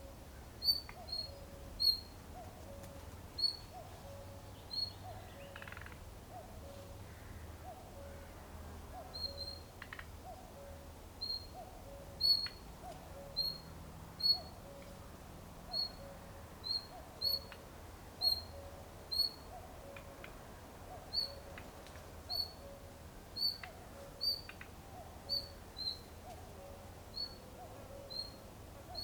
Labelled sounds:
Thrush Nightingale (Luscinia luscinia)
- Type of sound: alarm call